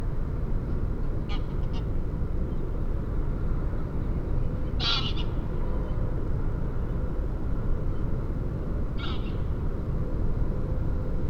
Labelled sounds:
Greylag Goose (Anser anser)
- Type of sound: nocturnal flight call
- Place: Bremerhaven, Bremen, Germany
- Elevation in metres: 10
- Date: 2022-08-31 21:20